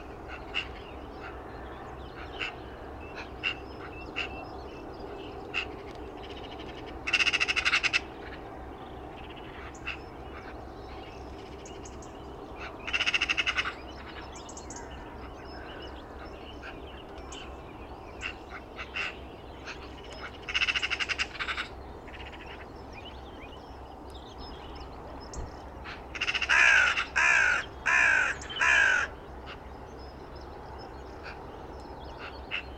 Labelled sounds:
Eurasian Magpie (Pica pica)
- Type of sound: call
- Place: Power Head, County Cork, Ireland
- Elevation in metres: 20
- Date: 2022-01-26 09:00